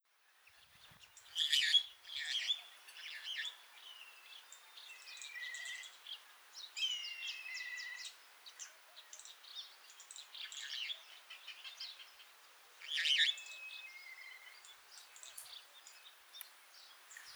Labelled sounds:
Long-tailed Glossy Starling (Lamprotornis caudatus)
- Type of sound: call
- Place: Technopôle, Dakar, Senegal
- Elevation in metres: 0
- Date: 2017-02-26 09:00